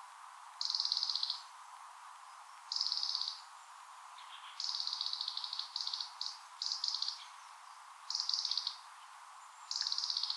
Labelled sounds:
Red-breasted Flycatcher (Ficedula parva)
- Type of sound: call